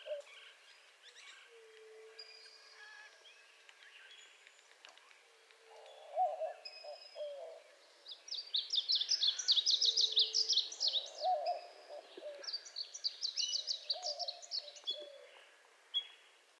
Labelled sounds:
Varied Bunting (Passerina versicolor)
- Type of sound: song